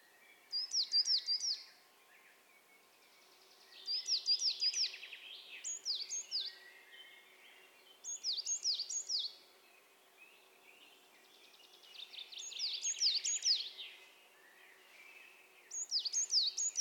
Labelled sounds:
Coal Tit (Periparus ater)
- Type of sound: song